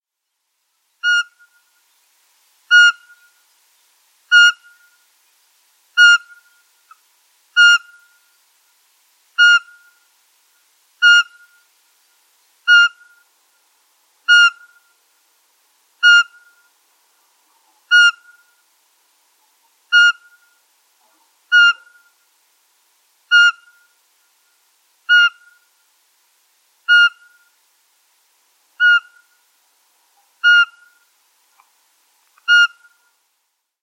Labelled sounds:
Eurasian Pygmy Owl (Glaucidium passerinum)
- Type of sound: song
- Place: Tromsdalen, Verdal, Nord-Trøndelag, Norway
- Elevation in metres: 260
- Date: 2017-01-27 18:00